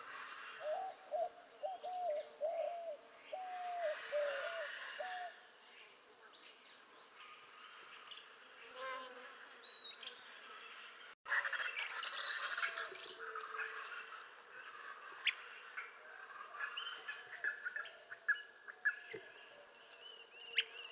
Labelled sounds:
Northern Beardless Tyrannulet (Camptostoma imberbe)